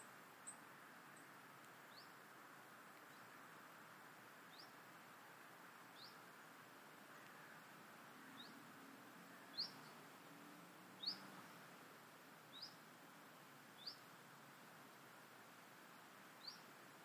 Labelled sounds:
Common Chiffchaff (Phylloscopus collybita)